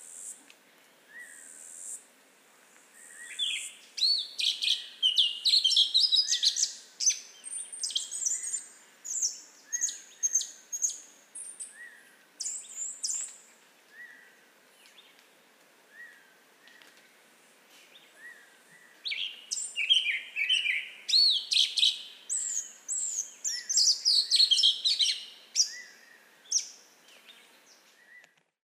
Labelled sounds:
Yellow-legged Thrush (Turdus flavipes)
- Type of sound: song